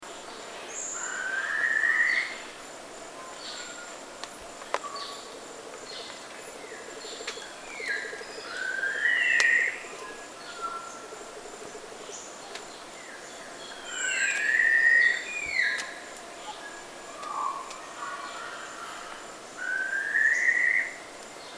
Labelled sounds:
Black-faced Pitta (Pitta anerythra)
- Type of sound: song
- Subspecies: anerythra
- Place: Isabel Island - 500m sw of Tiratonga village, Solomon Islands
- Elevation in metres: 500
- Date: 2015-09-22 07:18